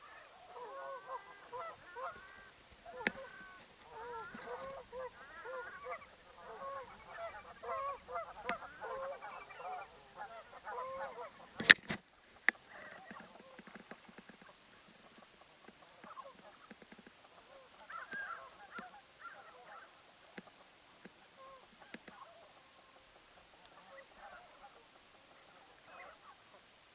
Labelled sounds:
Canvasback (Aythya valisineria)
- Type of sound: song